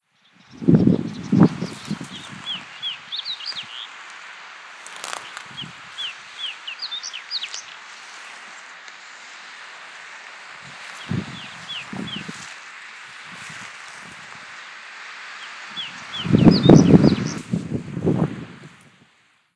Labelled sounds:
Pied Bush Chat (Saxicola caprata)
- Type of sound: song
- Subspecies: rossorum
- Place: Tuda-Kul, Uzbekistan
- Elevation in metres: 220
- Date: 2015-05-22 15:30